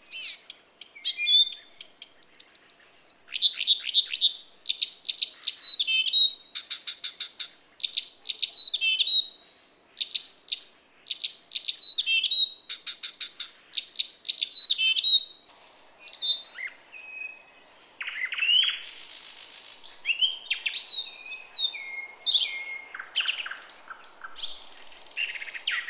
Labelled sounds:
Blyth's Reed Warbler (Acrocephalus dumetorum)